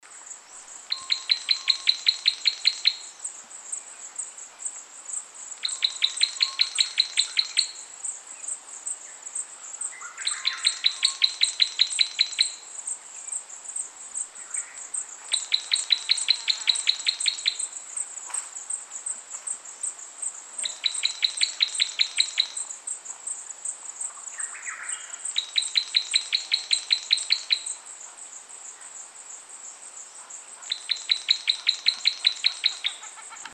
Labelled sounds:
Grey-backed Camaroptera (Camaroptera brevicaudata)
- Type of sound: song
- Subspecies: erlangeri
- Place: Arabuko-Sokoke Forest, Kenya
- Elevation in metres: 60
- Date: 2018-12-04 09:34